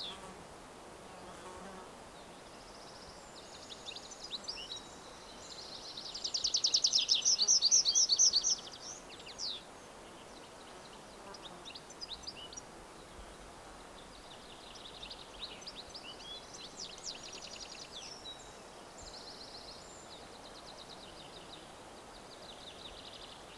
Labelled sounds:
Tree Pipit (Anthus trivialis)
- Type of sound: song